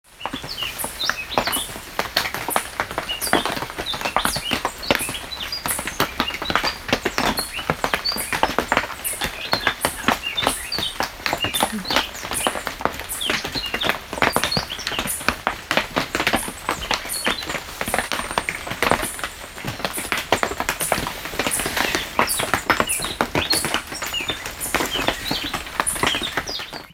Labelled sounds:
Grey-breasted Wood Wren (Henicorhina leucophrys)
- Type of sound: song
- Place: Santa Rosa Bird Lodge (The Birdwatcher's House), Ecuador
- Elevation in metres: 2100
- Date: 2019-01-14 06:25